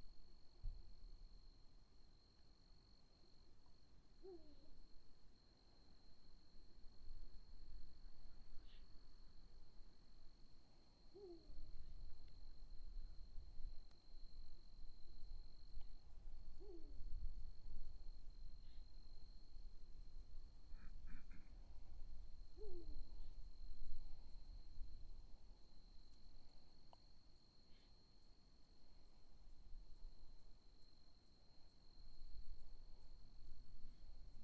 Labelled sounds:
Pharaoh Eagle-Owl (Bubo ascalaphus)